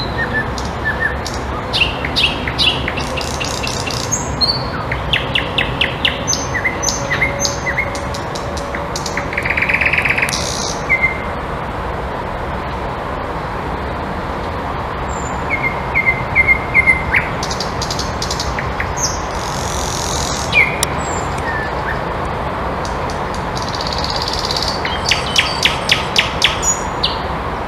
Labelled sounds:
Thrush Nightingale (Luscinia luscinia)
- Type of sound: song